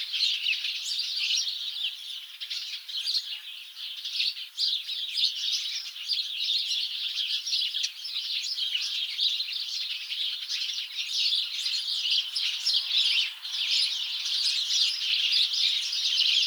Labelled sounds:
House Sparrow (Passer domesticus)